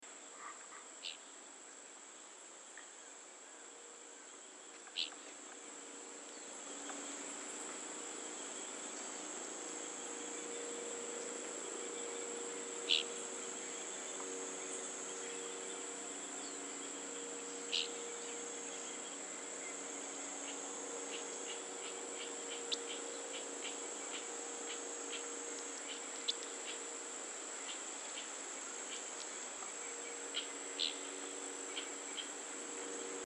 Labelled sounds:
Dickcissel (Spiza americana)
- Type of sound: call
- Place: Finca Bayano (La Jagua Marsh), Panama
- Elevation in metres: 0
- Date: 2019-11-17 08:00
- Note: A small group, 6 to 8 birds, probably on migration